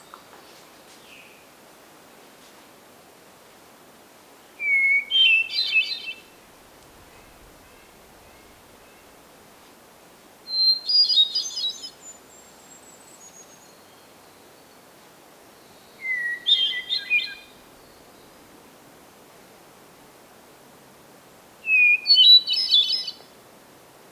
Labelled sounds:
Hermit Thrush (Catharus guttatus)
- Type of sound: song